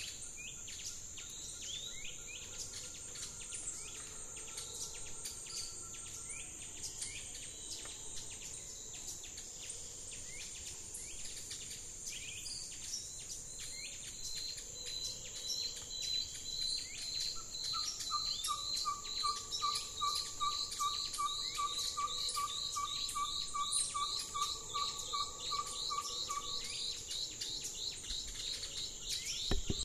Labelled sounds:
Ferruginous Pygmy Owl (Glaucidium brasilianum)
- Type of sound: song